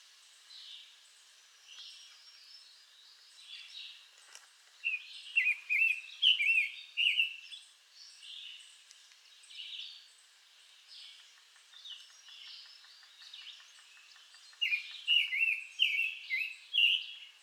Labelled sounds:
Summer Tanager (Piranga rubra)
- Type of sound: song